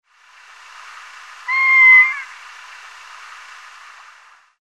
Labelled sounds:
Great Grebe (Podiceps major)
- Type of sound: song
- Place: PN Lago Puelo, Chubut, Argentina